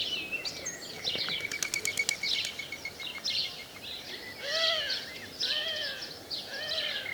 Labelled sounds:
Eurasian Collared Dove (Streptopelia decaocto)
- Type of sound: call, flight call, wing beats
- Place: Landkreis Vorpommern-Greifswald (near Neuenkirchen), Mecklenburg-Vorpommern, Germany
- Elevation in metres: 0
- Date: 2021-06-19 21:30
- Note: Bird sat on a roof, then flew away; about 40m away; Tascam DR-100 MKiii + 40cm parabola; wav: 48 kHz 24 bit; 7s; mp3: 320 kBps; no filters used;7s